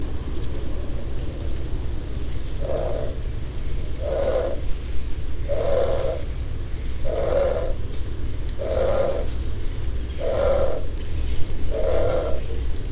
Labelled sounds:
Bare-throated Tiger Heron (Tigrisoma mexicanum)
- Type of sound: song
- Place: Ejido Tlacoteno, Minatitlan, Mexico
- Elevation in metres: 30
- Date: 2014-04-16 17:30
- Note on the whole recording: display two bird in a tree, one singing